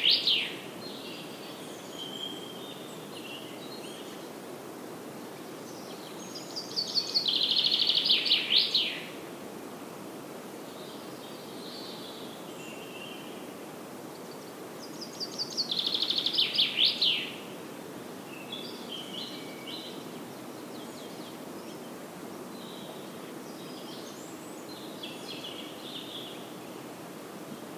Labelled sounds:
Common Chaffinch (Fringilla coelebs)
- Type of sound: song